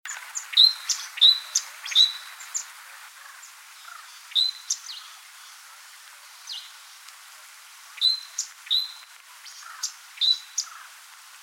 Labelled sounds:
Singing Cisticola (Cisticola cantans)
- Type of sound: song
- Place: North Shewa, Oromia, Ethiopia
- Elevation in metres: 2500
- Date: 2015-01-03 17:30